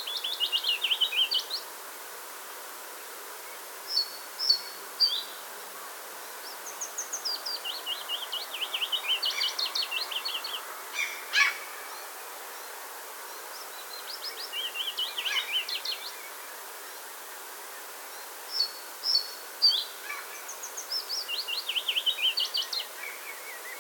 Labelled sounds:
Willow Warbler (Phylloscopus trochilus)
- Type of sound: song